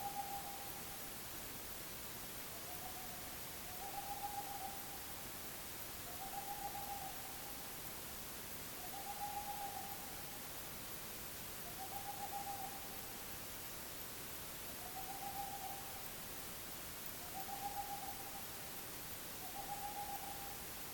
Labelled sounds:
Boreal Owl (Aegolius funereus)